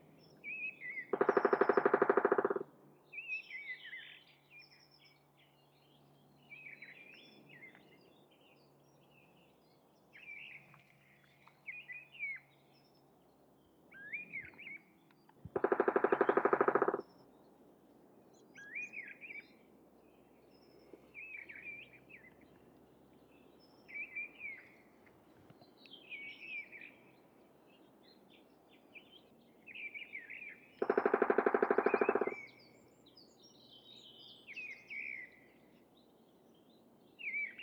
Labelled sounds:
Black Woodpecker (Dryocopus martius)
- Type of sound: drumming
- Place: Hosbjor, Ringsaker, County of Hedmark, Norway
- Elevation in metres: 150
- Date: 2016-04-21 07:10